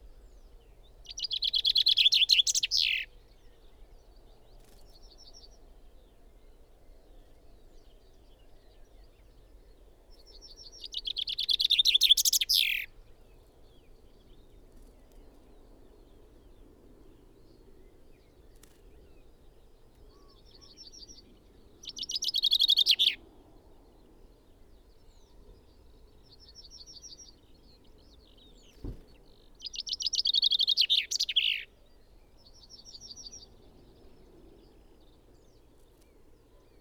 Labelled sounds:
Common Chaffinch (Fringilla coelebs)
- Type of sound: song